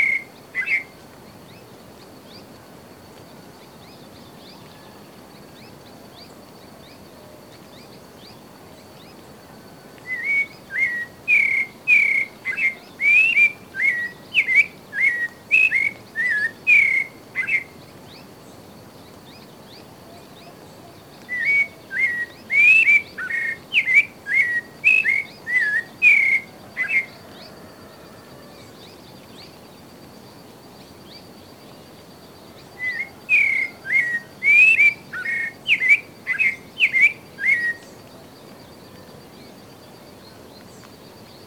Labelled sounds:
Ecuadorian Thrush (Turdus maculirostris)
- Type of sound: song